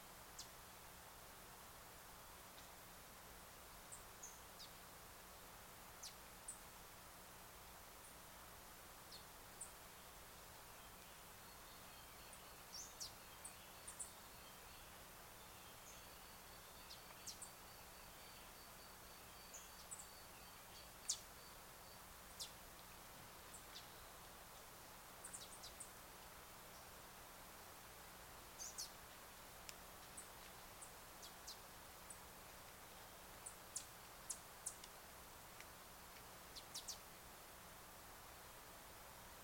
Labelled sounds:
Bay-headed Tanager (Tangara gyrola)
- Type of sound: call, song
- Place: Parque Regional Barbas-Bremen, Filandia, Quindio. Sector Bremen-Buenos Aires, Colombia
- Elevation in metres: 1900
- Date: 2009-04-06 14:00